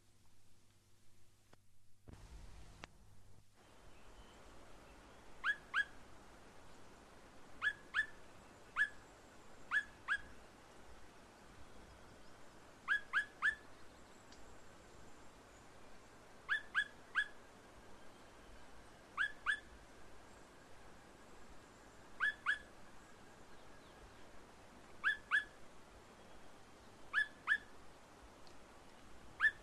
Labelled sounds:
White-browed Hemispingus (Kleinothraupis auricularis)